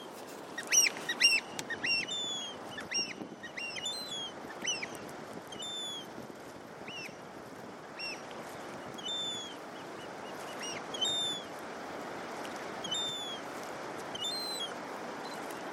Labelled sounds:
African Oystercatcher (Haematopus moquini)
- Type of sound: flight call
- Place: Port Elizabeth, Port Elizabeth, Eastern Cape, South Africa
- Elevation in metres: -10
- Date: 2016-01-30 09:30
- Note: A single oystercatcher calling in flight at a beach where they are known to nest